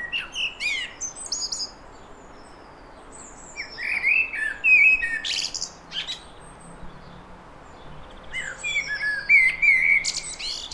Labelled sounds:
Common Blackbird (Turdus merula)
- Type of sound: song